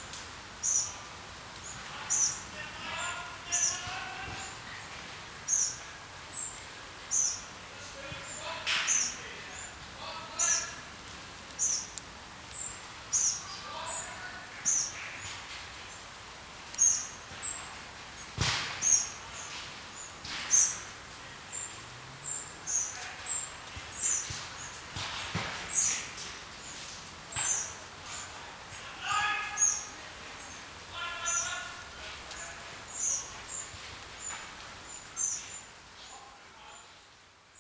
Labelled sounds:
Eurasian Wren (Troglodytes troglodytes)
- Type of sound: call